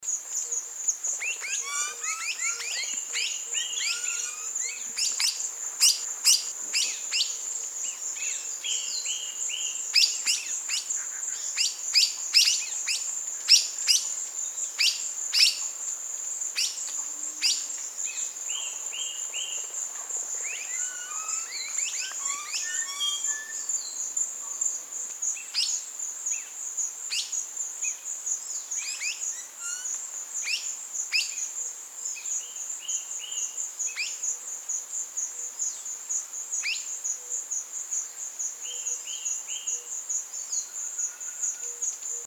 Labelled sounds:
Dark-backed Weaver (Ploceus bicolor)
- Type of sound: song
- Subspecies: kersteni
- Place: Arabuko-Sokoke Forest, Kenya
- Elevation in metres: 60
- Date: 2018-12-03 07:06